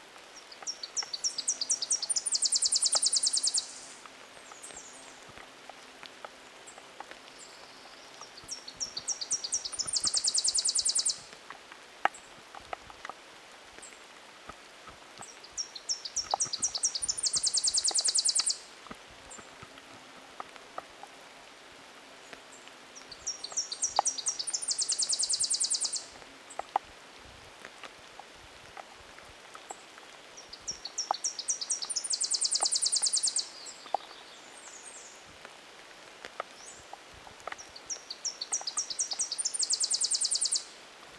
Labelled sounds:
Tennessee Warbler (Leiothlypis peregrina)
- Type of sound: song